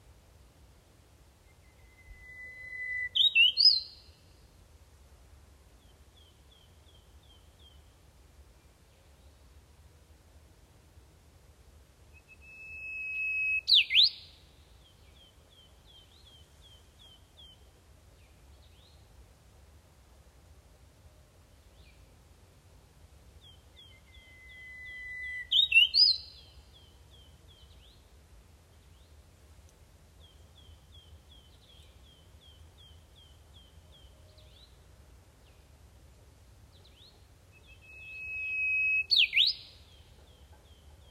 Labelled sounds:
Brown-flanked Bush Warbler (Horornis fortipes)
- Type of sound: song
- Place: Licun, Guiyang, Guizhou, China
- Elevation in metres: 1200
- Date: 2022-03-30 17:10